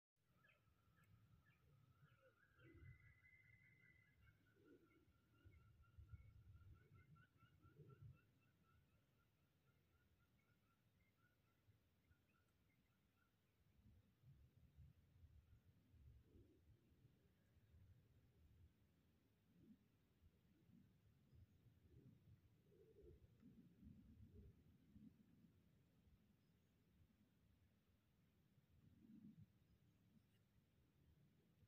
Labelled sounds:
Black Woodpecker (Dryocopus martius)
- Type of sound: duet
- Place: Tradate, Provincia di Varese, Lombardia, Italy
- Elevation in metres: 360
- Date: 2024-02-21 17:00